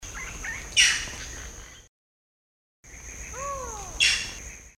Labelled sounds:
Striated Heron (Butorides striata)
- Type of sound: call
- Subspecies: striata
- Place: Boa Vista, Roraima, Brazil
- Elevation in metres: 75
- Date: 2001-07-11 08:25
- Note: Ilha São José. Rio Branco, 20 km upstream from Boa Vista